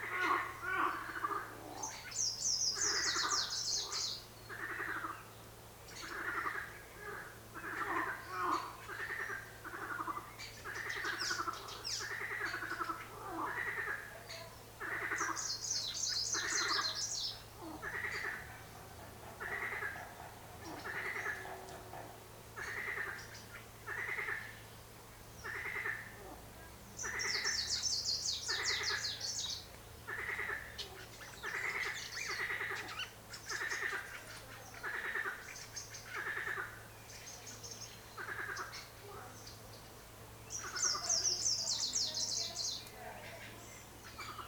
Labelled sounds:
Greenish Warbler (Phylloscopus trochiloides)
- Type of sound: song